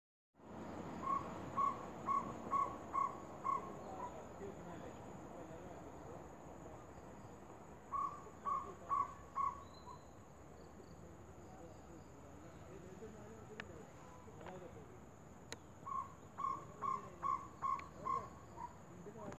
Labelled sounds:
Jungle Owlet (Glaucidium radiatum)
- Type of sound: call
- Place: Kerala Agricultural University, Thrissur, Kerala, India
- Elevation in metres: 40
- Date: 2018-02-05 18:00